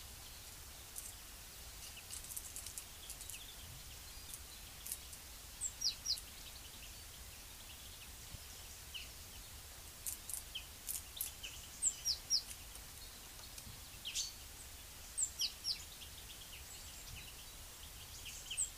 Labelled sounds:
Great Tit (Parus major)
- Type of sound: call